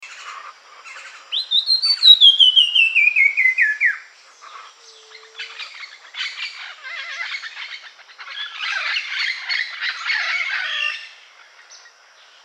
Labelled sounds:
Sumichrast's Wren (Hylorchilus sumichrasti)
- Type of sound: song
- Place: south of Santa María Jacatepec, Oaxaca, Mexico
- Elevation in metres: 80
- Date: 2015-04-01 07:26
- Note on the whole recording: Presumably the same bird as XC351170, XC351172